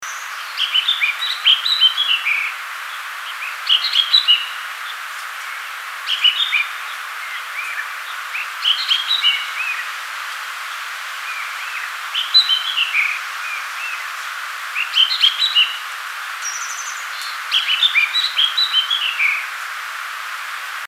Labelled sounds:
Chestnut Bulbul (Hemixos castanonotus)
- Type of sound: song
- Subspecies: canipennis
- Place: near Jianning Sanming, Fujian China, China
- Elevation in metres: 700
- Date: 2016-05-09 14:00